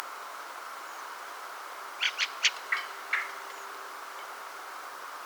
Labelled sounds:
Ring Ouzel (Turdus torquatus)
- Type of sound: nocturnal flight call
- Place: Bremerhaven, Bremen, Germany
- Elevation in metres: 10
- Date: 2022-10-09 02:00